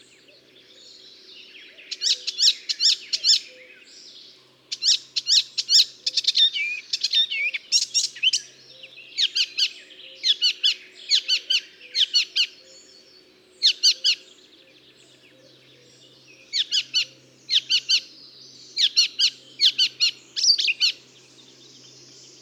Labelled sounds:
Icterine Warbler (Hippolais icterina)
- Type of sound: song